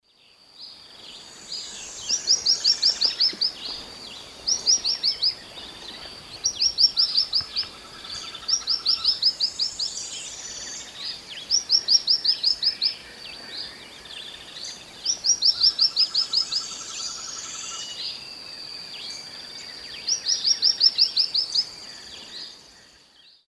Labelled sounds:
White-browed Gnatcatcher (Polioptila bilineata)
- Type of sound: song
- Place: Loja: Macará-Zapotillo road, Ecuador
- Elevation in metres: 600